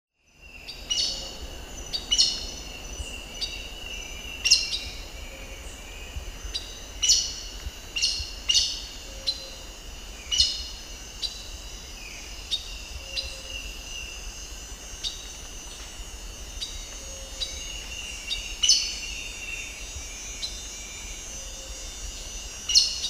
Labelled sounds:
Black-necked Aracari (Pteroglossus aracari)
- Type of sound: song
- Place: Point de vue route de Kaw - Roura, French Guiana
- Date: 2010-05-05 06:46